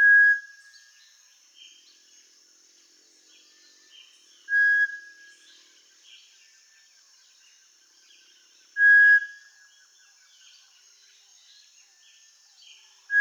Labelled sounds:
Cinereous Tinamou (Crypturellus cinereus)
- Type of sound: song